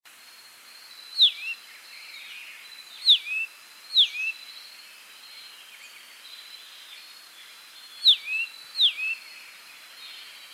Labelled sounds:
Sombre Hummingbird (Eupetomena cirrochloris)
- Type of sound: dawn song
- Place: Serra do Quengo, Usina Frei Caneca, Jaqueira, Pernambuco, Brazil
- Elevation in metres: 750
- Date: 2003-10-04 5:25
- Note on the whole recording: DCB 459-6